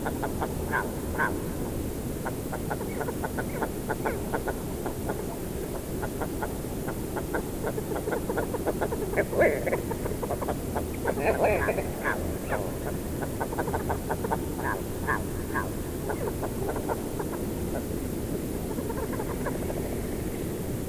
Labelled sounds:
Willow Ptarmigan (Lagopus lagopus)